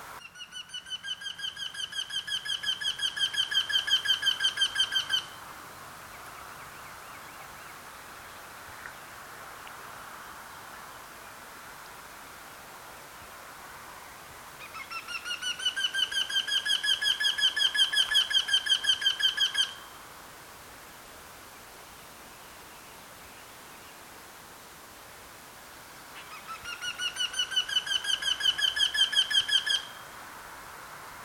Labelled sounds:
Eurasian Wryneck (Jynx torquilla)
- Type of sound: song